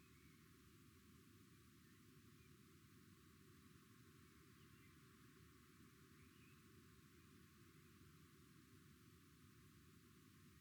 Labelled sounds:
Common Blackbird (Turdus merula)
- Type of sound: dawn song